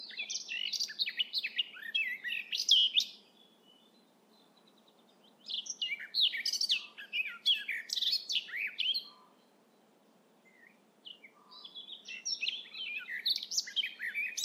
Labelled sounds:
Garden Warbler (Sylvia borin)
- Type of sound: song
- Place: Oder-Spree (near Storkow (Mark)), Brandenburg, Germany
- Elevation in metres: 40
- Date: 2020-06-29 05:12